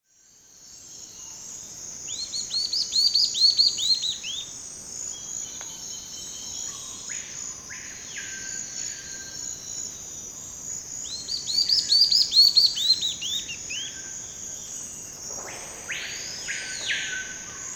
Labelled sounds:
Spot-backed Antbird (Hylophylax naevius)
- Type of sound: song
- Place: Maripasoula, Grand Inini, French Guiana
- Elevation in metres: 90
- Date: 2011-10-07